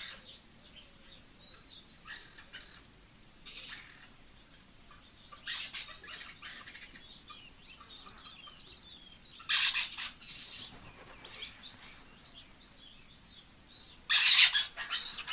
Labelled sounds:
Lesser Kestrel (Falco naumanni)